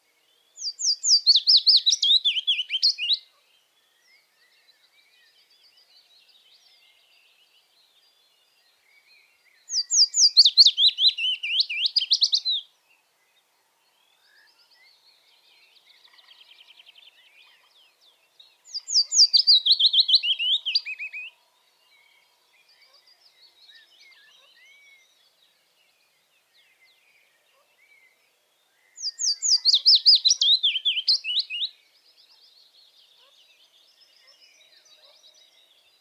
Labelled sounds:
Willow Warbler (Phylloscopus trochilus)
- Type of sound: song